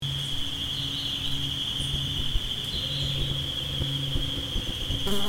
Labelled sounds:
Red-headed Barbet (Eubucco bourcierii)
- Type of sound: song
- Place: Heliconia, Antioquia, Colombia
- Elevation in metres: 1900
- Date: 2017-07-02 07:30
- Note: One male heard on forest interior of andean forest probably from understory. I recorded also several pairs during my survey. Recording distance was 20 meters